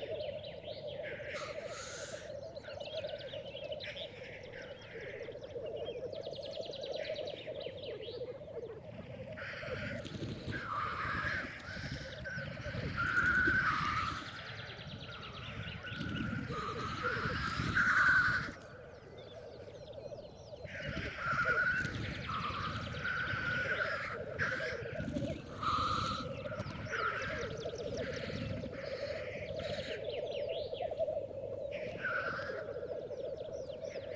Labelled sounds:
Black Grouse (Lyrurus tetrix)
- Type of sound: ‘rookooing’ and hissing plus wing flapping